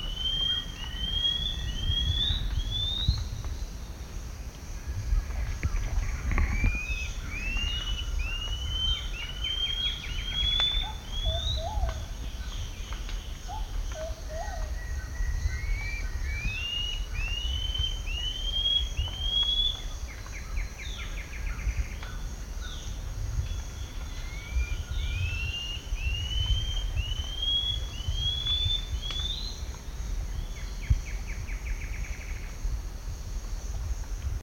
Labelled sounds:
Common Scale-backed Antbird (Willisornis poecilinotus)
- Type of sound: song